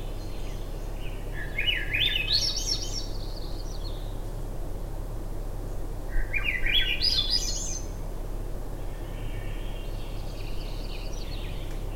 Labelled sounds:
Swainson's Thrush (Catharus ustulatus)
- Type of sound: song